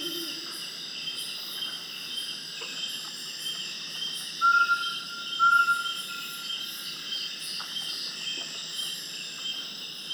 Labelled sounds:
Mountain Scops Owl (Otus spilocephalus)
- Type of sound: song